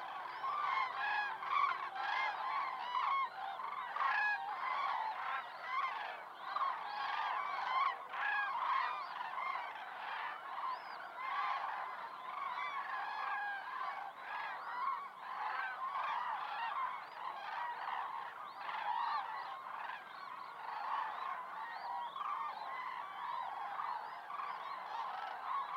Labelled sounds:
Common Crane (Grus grus)